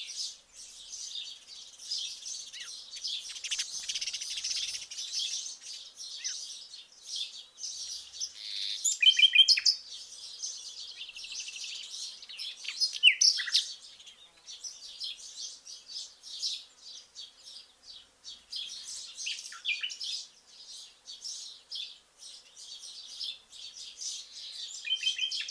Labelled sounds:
House Sparrow (Passer domesticus)